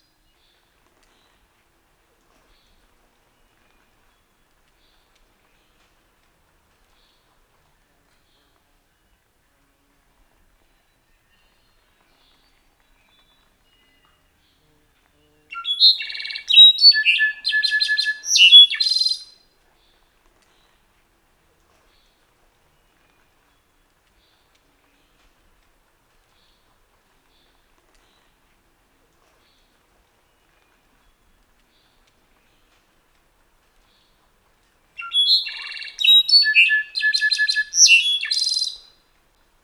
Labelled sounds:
Slate-colored Solitaire (Myadestes unicolor)
- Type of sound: song